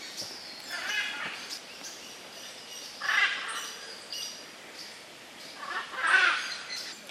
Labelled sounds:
Blue-and-yellow Macaw (Ara ararauna)
- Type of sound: flight call
- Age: adult
- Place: Feliz Natal, Fazenda Bahia, Mato Grosso, Brazil
- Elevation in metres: 360
- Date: 2023-02-22 10:13
- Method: in the hand